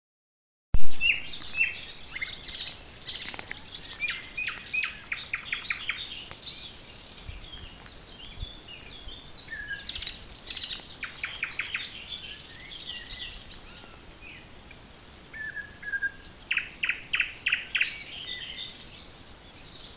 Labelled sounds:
Thrush Nightingale (Luscinia luscinia)
- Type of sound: song
- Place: Gmina Trzcianne (near Szorce), Powiat moniecki, Podlaskie, Poland
- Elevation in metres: 100
- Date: 2021-05-17 12:30